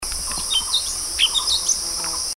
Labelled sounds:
Orange-bellied Leafbird (Chloropsis hardwickii)
- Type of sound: song
- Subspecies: hardwickii
- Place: Kaeng Krachan National Park, Panoenthung Campsite, Km 30-32, Phetchaburi, Thailand
- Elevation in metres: 970
- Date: 2012-01-25